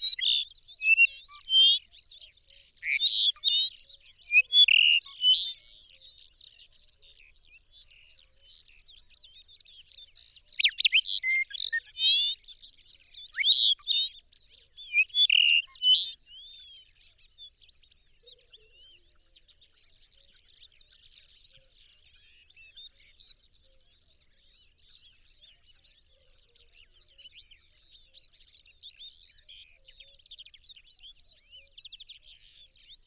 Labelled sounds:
Dupont's Lark (Chersophilus duponti)
- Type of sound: song